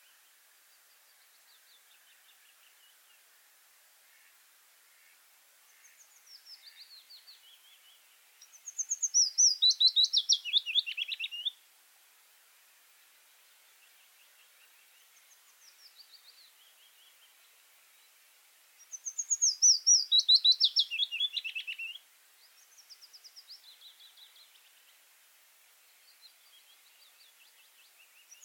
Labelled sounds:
Willow Warbler (Phylloscopus trochilus)
- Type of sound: song